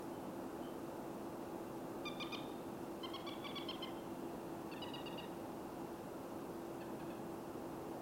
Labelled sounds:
Common Moorhen (Gallinula chloropus)
- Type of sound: call, flight call, nocturnal flight call
- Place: Filey, North Yorkshire, England, United Kingdom
- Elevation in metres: 40
- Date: 2021-04-04 01:10